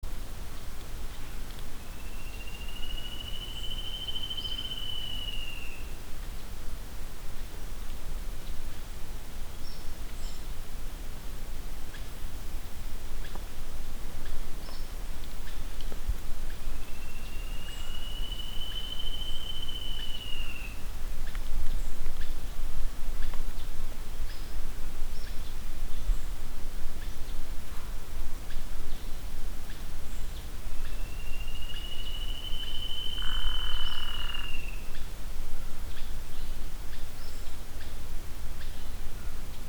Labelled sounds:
Spot-backed Antshrike (Hypoedaleus guttatus)
- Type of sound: song
- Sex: male
- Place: Derrubadas, Derrubadas, Rio Grande do Sul, Brazil
- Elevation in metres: 460
- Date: 2009-09-26 00:00